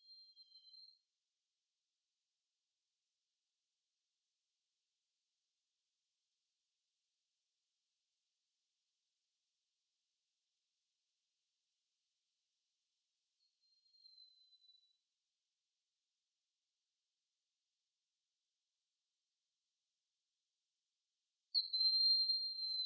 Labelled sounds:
Broad-winged Hawk (Buteo platypterus)
- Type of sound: call